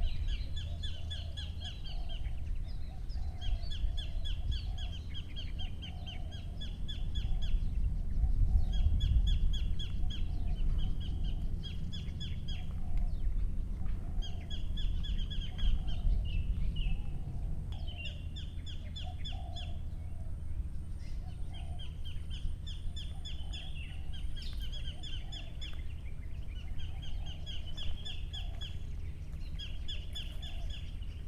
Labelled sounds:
Collared Kingfisher (Todiramphus chloris)
- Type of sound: call